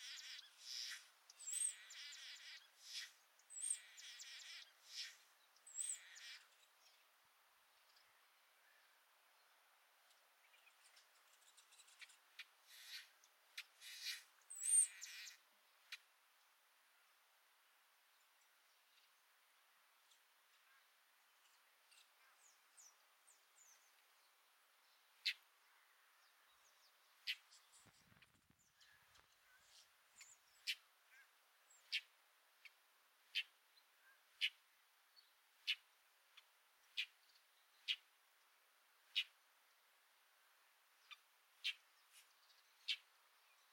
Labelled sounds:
Black-headed Weaver (Ploceus melanocephalus)